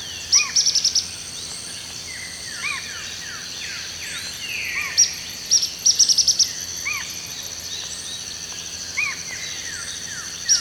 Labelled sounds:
Ornate Flycatcher (Myiotriccus ornatus)
- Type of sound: dawn song